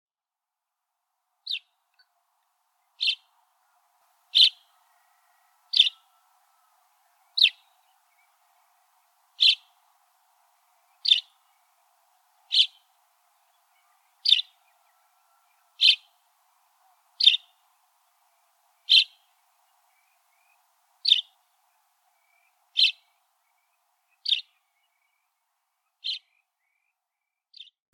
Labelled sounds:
House Sparrow (Passer domesticus)
- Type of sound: call
- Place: City of Matlosana (near Klerksdorp), Southern DC, North West, South Africa
- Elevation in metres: 1300
- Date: 2021-09-24 05:00
- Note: Early morning call while still dark. From tree next to road in suburbia